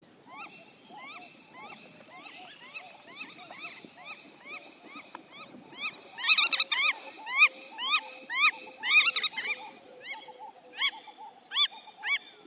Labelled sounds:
African Wattled Lapwing (Vanellus senegallus)
- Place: Bugungu Airstrip, Murchinson Falls National Park, Uganda
- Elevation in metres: 800
- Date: 2011-07-06 8:29
- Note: Alarm calls